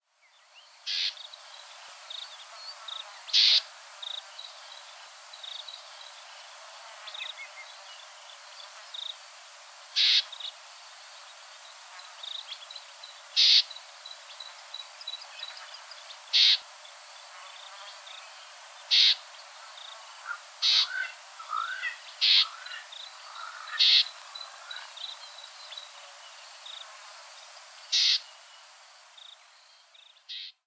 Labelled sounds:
Common Whitethroat (Curruca communis)
- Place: City of Matlosana (near Klerksdorp), Southern DC, North West, South Africa
- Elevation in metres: 1400
- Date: 2020-12-22 07:30
- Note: Bird was calling from an Acacia thorn tree